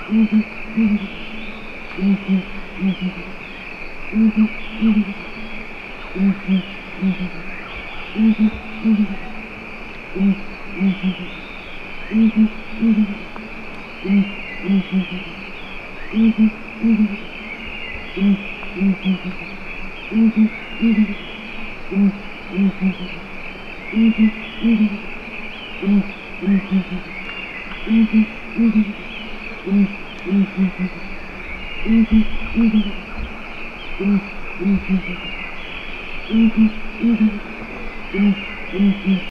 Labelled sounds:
Southern Ground Hornbill (Bucorvus leadbeateri)
- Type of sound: call